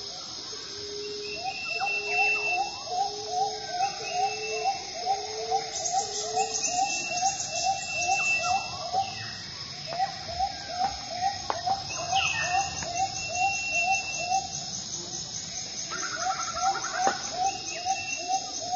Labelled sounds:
Amboyna Cuckoo-Dove (Macropygia amboinensis)
- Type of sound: song